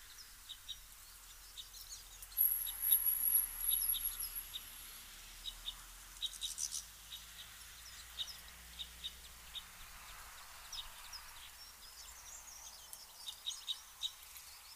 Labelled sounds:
Red Crossbill (Loxia curvirostra)